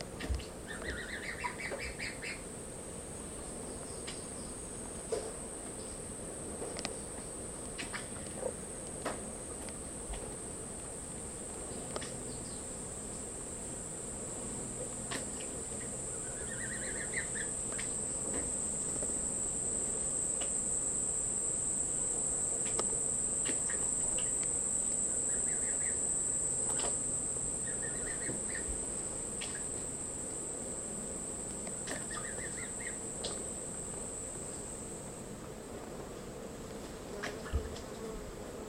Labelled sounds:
Southern Cassowary (Casuarius casuarius)